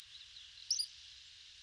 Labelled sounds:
Spotted Sandpiper (Actitis macularius)
- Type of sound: flight call
- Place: Iztapalapa (near Ciudad de México), Ciudad de México, Mexico
- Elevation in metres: 2200
- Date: 2020-09-07 08:00